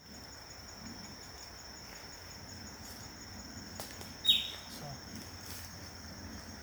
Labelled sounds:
Rufous-capped Antthrush (Formicarius colma)
- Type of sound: call
- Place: Monte Olivetti, Guapimirim, Rio de Janeiro, Brazil
- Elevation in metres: 380
- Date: 2019-05-10 15:00